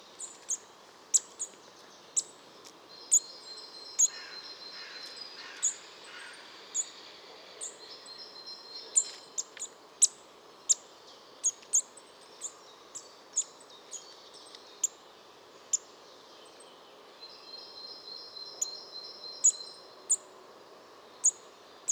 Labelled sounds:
Eurasian Nuthatch (Sitta europaea)
- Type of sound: alarm call, call, flight call, tsew
- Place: Ville-d'Avray, Hauts-de-Seine, Île-de-France, France
- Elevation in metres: 130
- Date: 2020-03-20 06:30